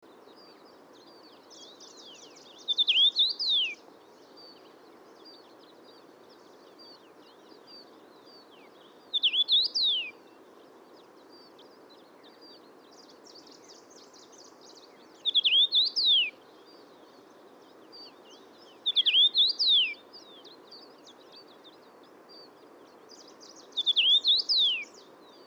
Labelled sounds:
Common Rosefinch (Carpodacus erythrinus)
- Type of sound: song
- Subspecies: kubanensis
- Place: Mtskheta-Mtianeti, Georgia
- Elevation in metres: 1900
- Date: 2009-05-30 08:30